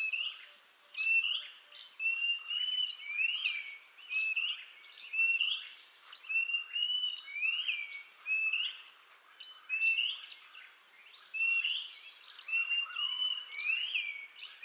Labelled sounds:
Greater Pewee (Contopus pertinax)
- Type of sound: dawn song